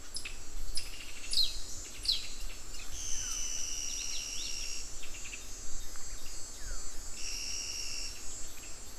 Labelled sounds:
Snethlage's Tody-Tyrant (Hemitriccus minor)
- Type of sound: song
- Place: Portel, state of Pará., Brazil
- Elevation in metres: 70
- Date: 2021-09-16 07:00